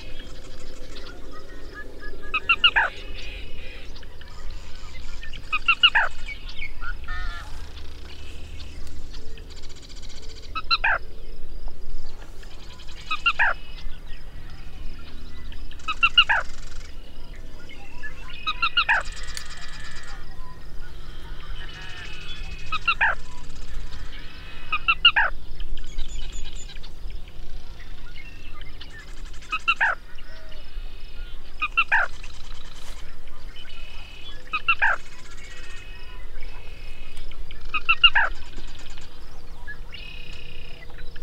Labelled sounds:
Black Rail (Laterallus jamaicensis)
- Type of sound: song